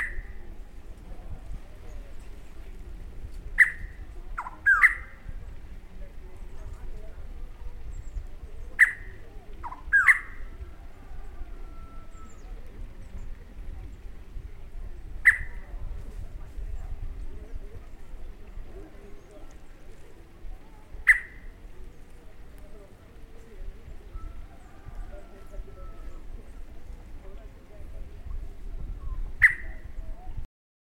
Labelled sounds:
Rusty-cheeked Scimitar Babbler (Erythrogenys erythrogenys)
- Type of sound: call